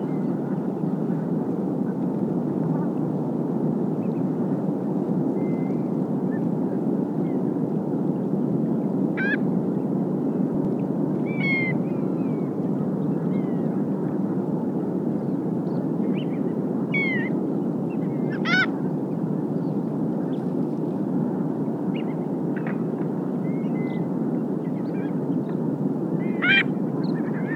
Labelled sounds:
Marbled Godwit (Limosa fedoa)
- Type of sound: call
- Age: adult
- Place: Morro Bay, San Luis Obispo County, California, United States
- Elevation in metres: 0
- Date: 2021-12-26 9:06
- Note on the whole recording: I saw Willets and Marbled Godwits in my "field of recording". Long-billed Curlews, and possibly Whimbrels were present, but at a distance. My Mystery sounds are at 0:32.5 and 0:38.5 , down-slurred “peer” calls. Any suggestions? In my recording the first sound and most others are from the Marbled Godwit, but I had to search for a match (Macauley Library, set filter for Andrew Spencer, September 2020, and listen to the first sound). In my recording listen: 0:02.0 , 0:30.5 , 0:40.0 , and 3 in a row at the end 2:46.3 . A couple of similar, but harsh notes: 1:12.5 , and 2:37.3 . And a Gur-i-dik series at 2:31.1 . One sound is likely two birds at 2:26.3 with the first half being the harsh call note of the Marbled Godwit. (Sennheiser ME62 omni mic, 24 inch Roché parabola, Marantz PMD 661)